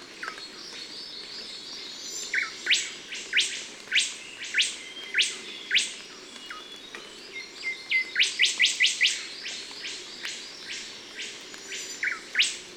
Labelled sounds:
Regent Whistler (Pachycephala schlegelii)
- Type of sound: song